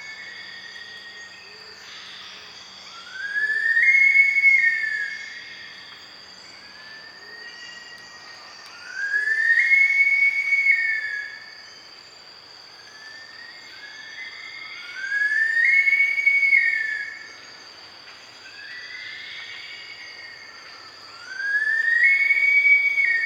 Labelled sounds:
Green-backed Kingfisher (Actenoides monachus)
- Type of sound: song